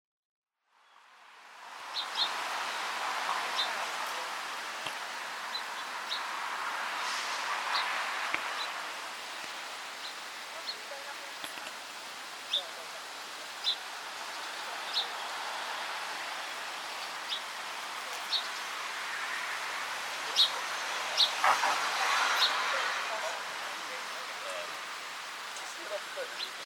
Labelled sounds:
House Sparrow (Passer domesticus)
- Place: Singapore
- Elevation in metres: 10
- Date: 2022-05-21 10:00